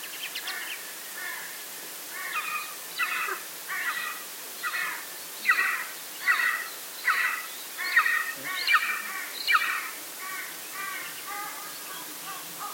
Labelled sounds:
Golden Eagle (Aquila chrysaetos)